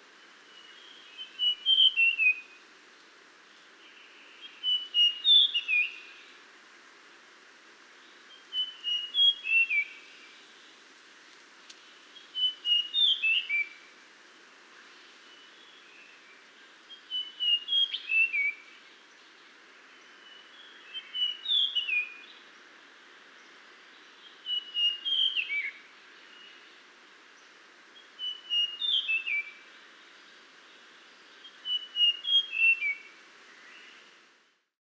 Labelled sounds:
Olive-flanked Ground Robin (Cossypha anomala)
- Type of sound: song